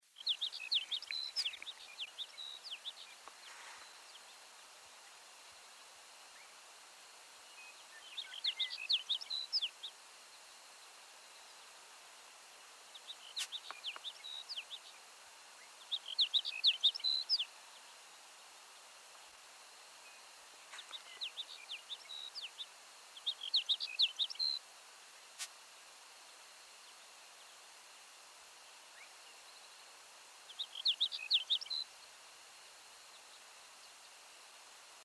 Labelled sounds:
Bell's Sparrow (Artemisiospiza belli)
- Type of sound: song
- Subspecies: canescens
- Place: Butterbredt Canyon, Kern County, California, United States
- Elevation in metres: 1400
- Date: 1999-05-20 05:30